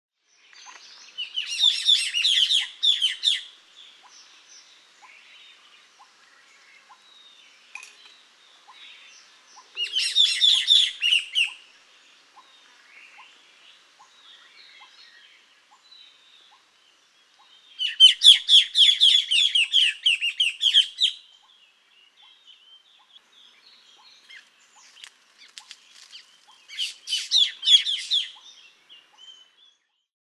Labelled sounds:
Square-tailed Bulbul (Hypsipetes ganeesa)
- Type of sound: call
- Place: Deshadan Mountain Resort, Munnar, Idukki County, Kerala, India
- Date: 2017-04-14 15:30